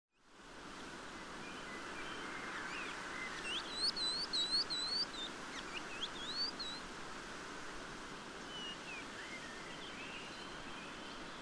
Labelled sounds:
Dusky Robin (Melanodryas vittata)
- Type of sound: song
- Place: Cloudy Bay road, Bruny, Tasmania, Australia
- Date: 2023-10-31 15:00